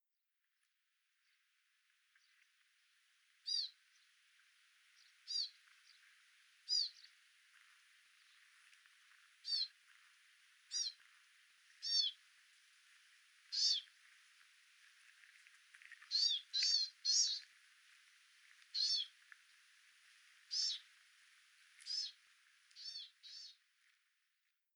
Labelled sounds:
Nile Valley Sunbird (Hedydipna metallica)
- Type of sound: call
- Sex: male
- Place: Mudayy, Dhofar Governorate, Oman
- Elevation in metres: 550
- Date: 2019-02-26 08:24